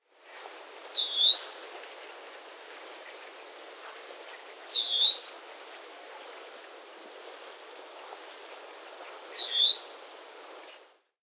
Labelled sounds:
Rufous-banded Honeyeater (Conopophila albogularis)
- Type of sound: call
- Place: Nifold Plains, Lakefield National Park, Queensland, Australia
- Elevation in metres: 10
- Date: 2018-08-30 08:30